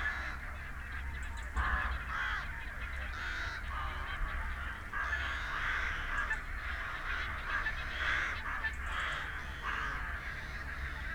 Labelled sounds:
Rook (Corvus frugilegus)